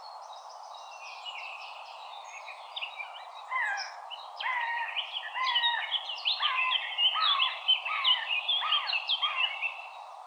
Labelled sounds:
Eurasian Blackcap (Sylvia atricapilla)
- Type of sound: song